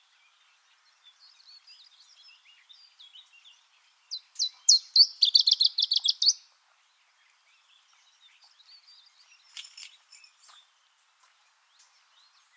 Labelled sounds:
Iberian Chiffchaff (Phylloscopus ibericus)
- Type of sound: song